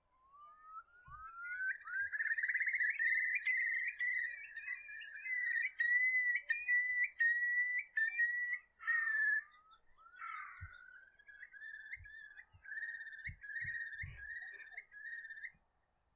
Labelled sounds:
Eurasian Curlew (Numenius arquata)
- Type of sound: song
- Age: adult
- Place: Oberhofen am Irrsee, Vöcklabruck, Oberösterreich, Austria
- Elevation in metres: 550
- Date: 2024-04-11 19:00
- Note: noise reduced using Audacity two curlews singing